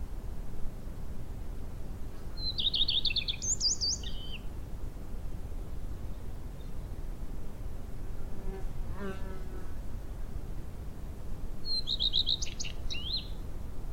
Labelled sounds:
Common Redstart (Phoenicurus phoenicurus)
- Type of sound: song